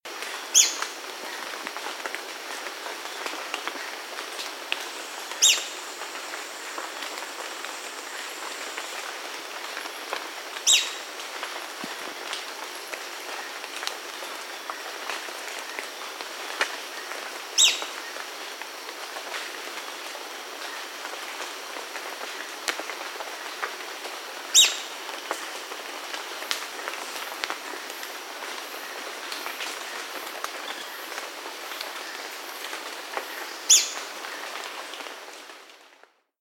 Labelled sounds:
Yellow-throated Spadebill (Platyrinchus flavigularis)
- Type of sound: call
- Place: Wild Sumaco, Napo, Ecuador
- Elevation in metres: 1500
- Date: 2017-10-17 16:00